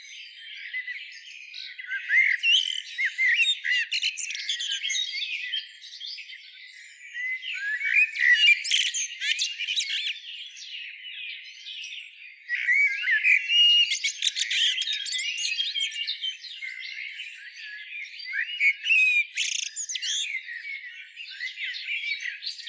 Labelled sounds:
Common Blackbird (Turdus merula)
- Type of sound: song